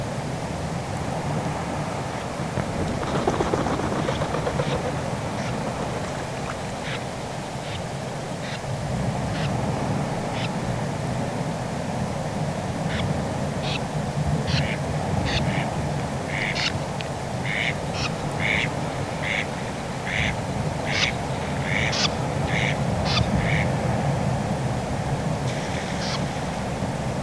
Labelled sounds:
Common Snipe (Gallinago gallinago)
- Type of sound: nocturnal flight call
- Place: Ireland (near Ballyvoge), Cork, County Cork, Ireland
- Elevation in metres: 50
- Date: 2021-08-26 03:00